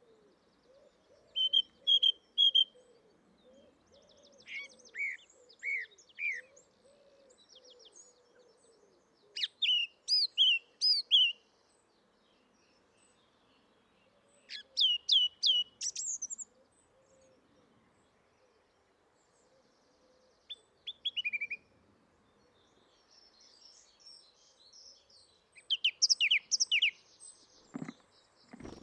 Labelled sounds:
Song Thrush (Turdus philomelos)